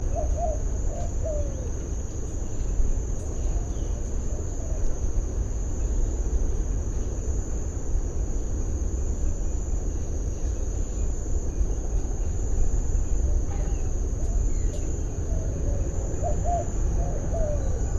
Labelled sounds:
White-winged Dove (Zenaida asiatica)
- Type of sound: song
- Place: Laguna Palo verde, Cuyutlan, Armería Municipality, Colima, Mexico
- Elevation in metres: 10
- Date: 2016-05-18 09:30
- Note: Wildtronics mono amplified and DR05